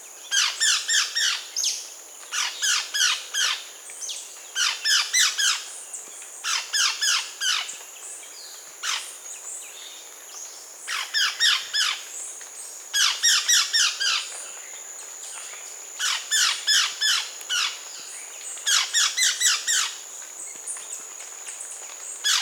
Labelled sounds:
Olive Tanager (Chlorothraupis frenata)
- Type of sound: call
- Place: Reserva Natural La Isla Escondida, Orito, Putumayo, Colombia
- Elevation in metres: 850
- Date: 2018-12-29 15:00